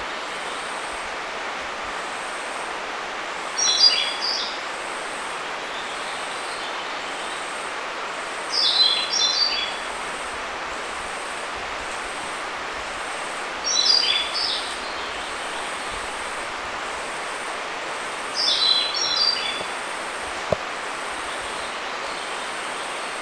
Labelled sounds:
Black-headed Nightingale-Thrush (Catharus mexicanus)
- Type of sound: song